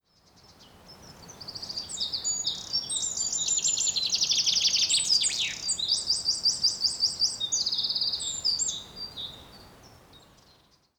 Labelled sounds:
Eurasian Wren (Troglodytes troglodytes)
- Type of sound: song
- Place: ROD Browarnik (near Tychy), Tychy, śląskie, Poland
- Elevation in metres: 260
- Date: 2020-04-24 17:59
- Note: Mixed forest, ZOOM H1n